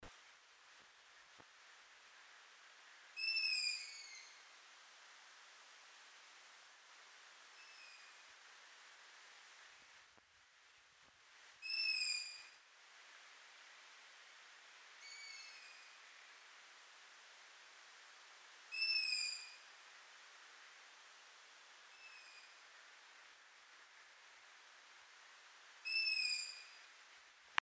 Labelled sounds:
Long-eared Owl (Asio otus)
- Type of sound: begging call
- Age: juvenile
- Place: Rybnik, Rybnik, Śląskie, Poland
- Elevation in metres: 240
- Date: 2021-06-23 01:00
- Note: Young long - eared owls vocalized from a small forest